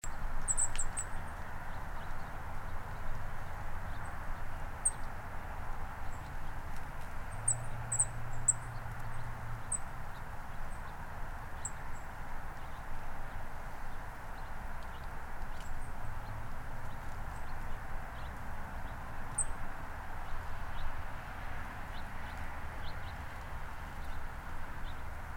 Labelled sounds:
Golden-crowned Kinglet (Regulus satrapa)